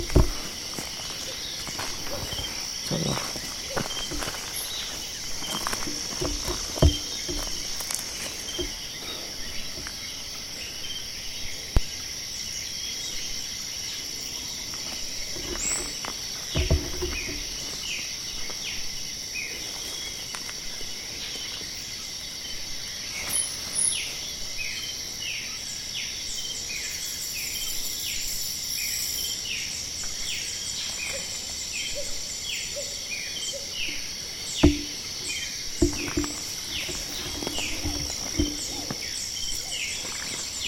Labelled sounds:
Mottled Owl (Strix virgata)
- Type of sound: song
- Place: Guaduas, Cundinamarca, Colombia
- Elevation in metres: 1400
- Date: 2017-02-13 05:30
- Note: One individual was heard on forest interior of premontane forest. Recording distance was aprox 20 meters